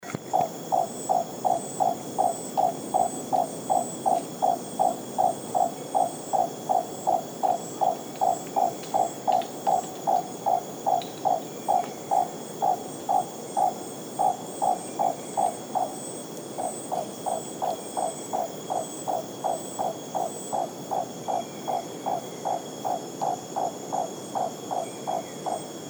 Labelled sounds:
Large-tailed Nightjar (Caprimulgus macrurus)
- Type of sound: song
- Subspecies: bimaculatus
- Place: Cát Tiên National Park, Tân Phú, Dong Nai, Vietnam
- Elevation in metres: 140
- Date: 2014-03-13 18:32
- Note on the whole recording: Same bird as XC200670, XC200671